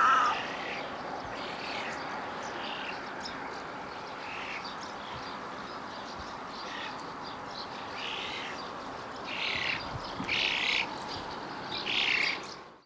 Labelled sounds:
Eurasian Spoonbill (Platalea leucorodia)